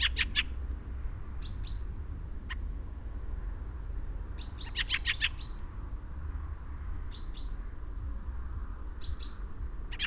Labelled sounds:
Fieldfare (Turdus pilaris)
- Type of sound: call, flight call
- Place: Ryedale District (near Helperthorpe), North Yorkshire, England, United Kingdom
- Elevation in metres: 80
- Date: 2018-02-05 07:49